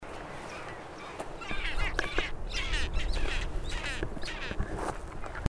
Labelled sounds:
Brown Skua (Stercorarius antarcticus)
- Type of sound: wing display on ground
- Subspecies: antarcticus
- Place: Isla Pinguino, Puerto Deseado, Santa Cruz, Argentina
- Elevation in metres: 4
- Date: 2010-12-05 9:00